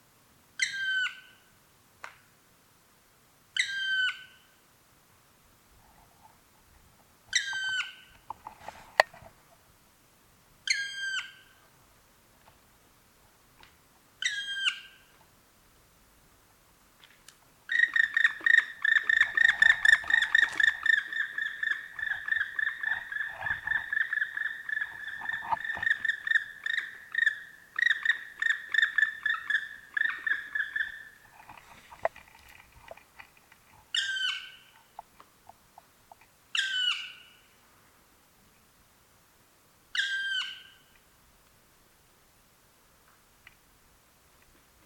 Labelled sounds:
Black Woodpecker (Dryocopus martius)